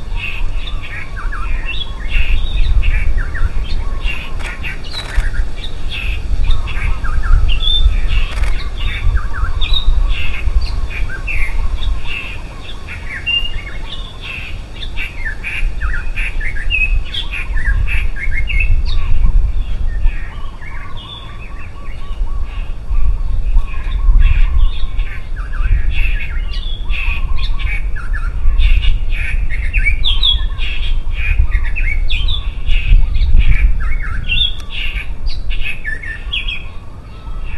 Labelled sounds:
Southern Marquesan Reed Warbler (Acrocephalus mendanae)
- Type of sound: song